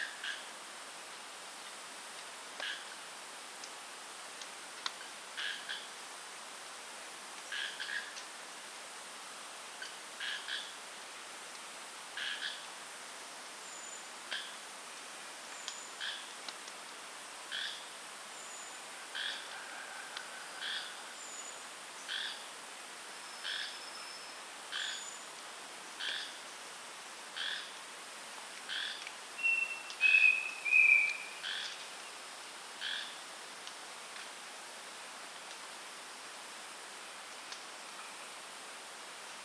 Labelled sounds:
Brush Cuckoo (Cacomantis variolosus)
- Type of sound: song